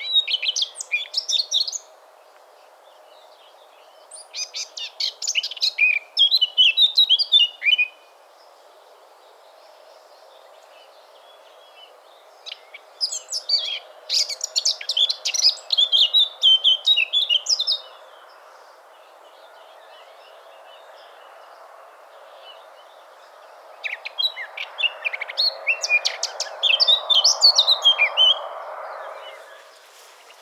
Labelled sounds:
Eurasian Blackcap (Sylvia atricapilla)
- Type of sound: song